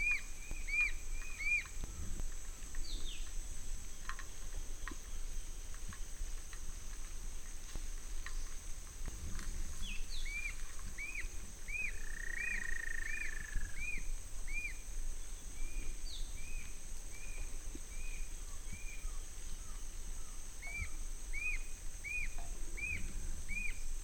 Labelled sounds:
Sclater's Antwren (Myrmotherula sclateri)
- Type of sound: song